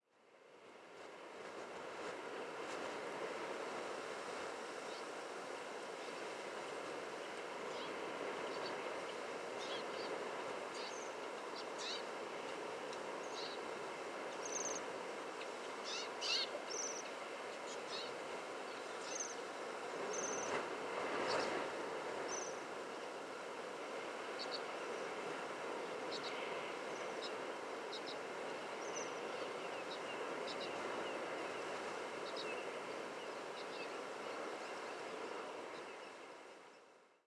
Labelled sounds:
Bohemian Waxwing (Bombycilla garrulus)
- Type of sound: flight call
- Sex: female, male
- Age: adult, juvenile
- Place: Hällögern; Västerbotten, Sweden
- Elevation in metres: 10
- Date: 2022-10-09 07:30
- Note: Flight calls from migrating birds